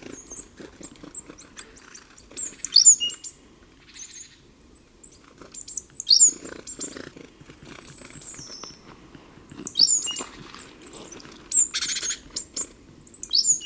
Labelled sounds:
Great Tit (Parus major)
- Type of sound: lekking/play